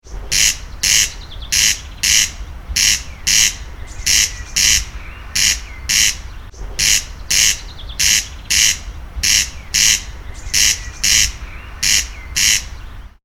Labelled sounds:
Corn Crake (Crex crex)
- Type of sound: song
- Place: Tuusula, Helsinki, Uusimaa, Finland
- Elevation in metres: 40
- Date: 2013-05-17 18:30